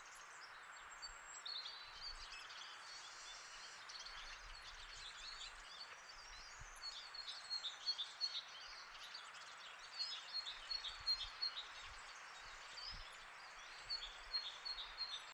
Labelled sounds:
Eurasian Siskin (Spinus spinus)
- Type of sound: song